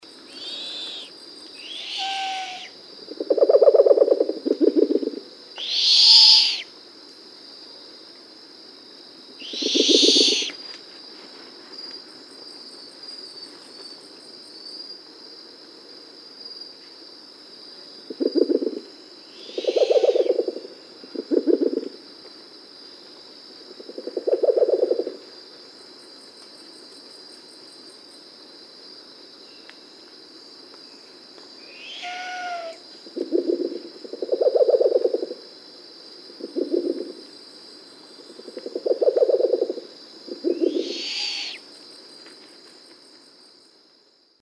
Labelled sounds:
Tawny-browed Owl (Pulsatrix koeniswaldiana)
- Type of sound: Duet and hissing sounds
- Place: Brazil Intervales State Park. Carmo road, Brazil
- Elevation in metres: 800
- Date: 2004-04-05 06:03